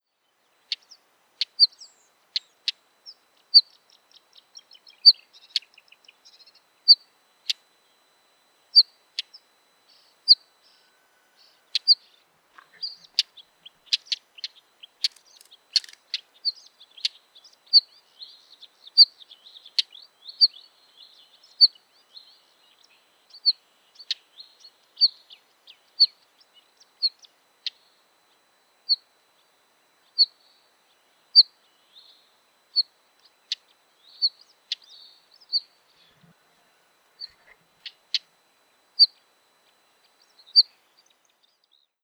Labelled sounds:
Northern Wheatear (Oenanthe oenanthe)
- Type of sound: alarm call
- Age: adult
- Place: Reinevere, Järva Parish, Järva maakond, Estonia
- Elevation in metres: 120
- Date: 2021-06-26 07:30